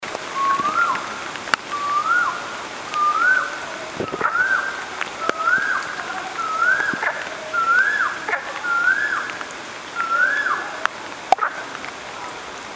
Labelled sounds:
Asian Koel (Eudynamys scolopaceus)
- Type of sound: call
- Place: Shenzhen Shi, Guangdong Sheng, China
- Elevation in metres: 30
- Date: 2015-04-06 17:30
- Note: Recorded with Olympus WS 811. We heard this bird, assuming it was a bird, in many locations, but never saw it. Always a solitary bird, well concealed in foliage from what we could work out